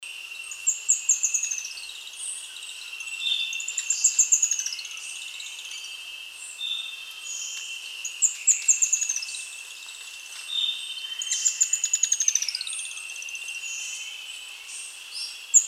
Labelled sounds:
Streak-capped Spinetail (Cranioleuca hellmayri)
- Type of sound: song
- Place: road towards San Lorenzo ridge, above El Dorado, Santa Marta, Magdalena, Colombia
- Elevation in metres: 2300
- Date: 2019-05-31 08:56